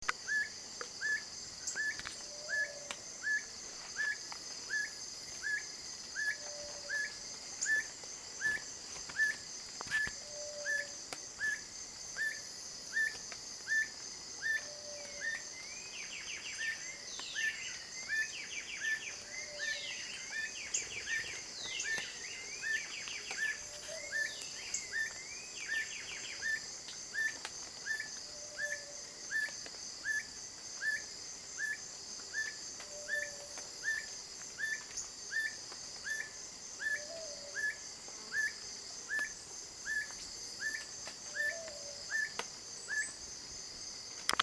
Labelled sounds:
Black Bushbird (Neoctantes niger)
- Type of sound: song
- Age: adult
- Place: Ceima cachivera, Mitú, Colombia
- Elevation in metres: 100
- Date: 2016-10-07 07:18